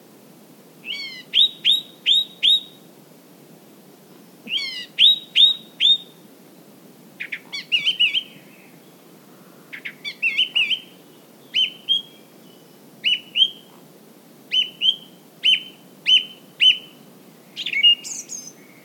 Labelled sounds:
Song Thrush (Turdus philomelos)
- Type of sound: song
- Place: Kuressaare Airport (URE) (near Kuressaare), Saaremaa Parish, Saare maakond, Estonia
- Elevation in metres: 10
- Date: 2020-07-10 20:34
- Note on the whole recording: Somethere in the trees near the road